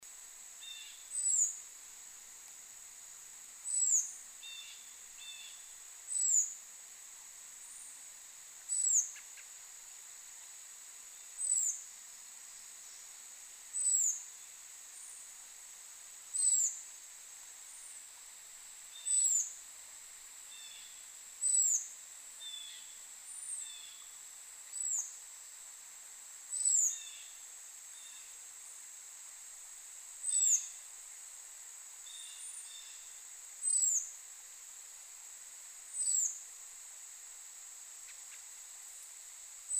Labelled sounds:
American Robin (Turdus migratorius)
- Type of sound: alarm call
- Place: Lower Moreland (near Huntingdon Valley), Montgomery, Pennsylvania, United States
- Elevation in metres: 40
- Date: 2014-08-10 13:30
- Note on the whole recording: in the presence of a Cooper's Hawk